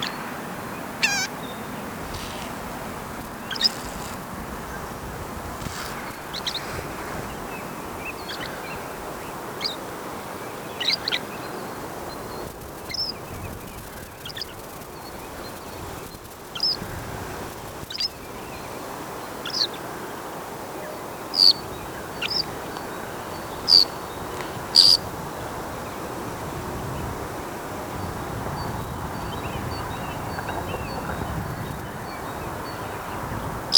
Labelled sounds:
Great Grey Shrike (Lanius excubitor)